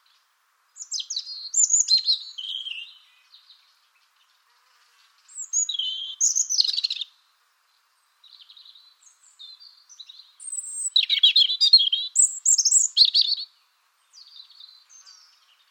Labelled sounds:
European Robin (Erithacus rubecula)
- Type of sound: song